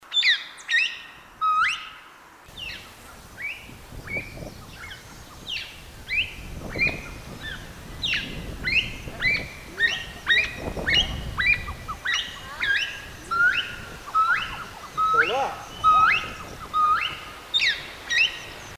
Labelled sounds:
Greater Vasa Parrot (Coracopsis vasa)
- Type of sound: call
- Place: Zombitse-Vohibasia National Park, Madagascar
- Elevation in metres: 800
- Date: 2013-11-23 11:00
- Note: could be a Lesser